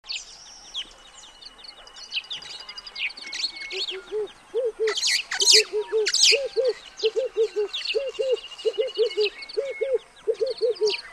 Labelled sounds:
Red-eyed Dove (Streptopelia semitorquata)
- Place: potato farmlands NW of Lk Mburo NP, Uganda
- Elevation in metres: 1320
- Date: 2015-09-12 09:08